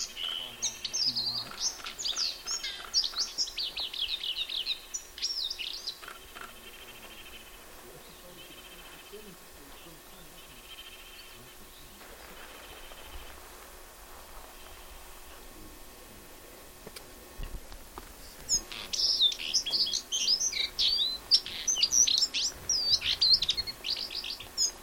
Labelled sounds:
Przevalski's Redstart (Phoenicurus alaschanicus)
- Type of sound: song